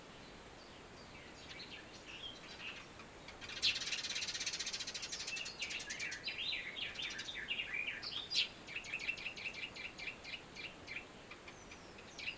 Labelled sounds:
Eurasian Tree Sparrow (Passer montanus)
- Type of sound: alarm call
- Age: adult
- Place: Dubrava, Brescki rajon, Brest Region, Belarus
- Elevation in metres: 160
- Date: 2021-06-11 05:43